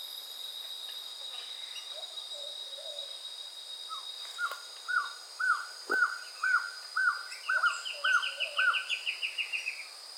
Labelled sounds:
Moustached Antwren (Myrmotherula ignota)
- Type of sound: song